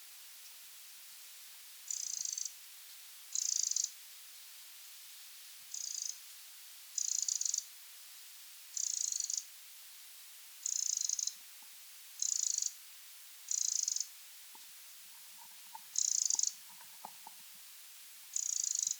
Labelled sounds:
Eurasian Wren (Troglodytes troglodytes)
- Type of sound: song